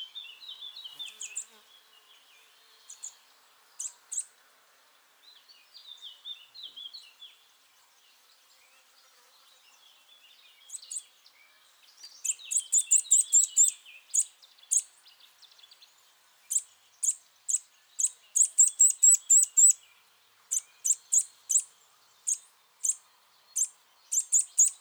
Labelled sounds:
Eurasian Nuthatch (Sitta europaea)
- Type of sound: begging call